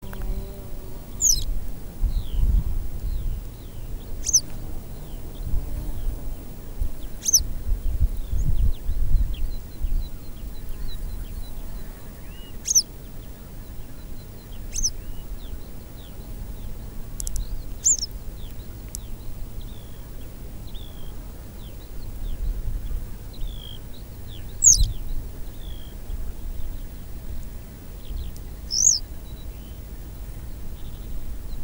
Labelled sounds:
Western Yellow Wagtail (Motacilla flava)
- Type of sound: call
- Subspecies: lutea
- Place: Staroaktashevo, Karmaskalinskiy rayon, Respublika Bashkortostan, Russian Federation
- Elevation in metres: 90
- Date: 2016-05-07 10:00